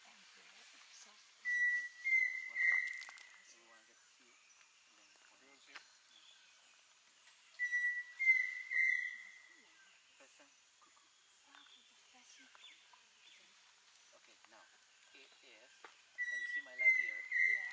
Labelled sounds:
Pheasant Cuckoo (Dromococcyx phasianellus)
- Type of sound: song
- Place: Pipeline road, Panama
- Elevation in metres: 60
- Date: 2017-03-22 08:00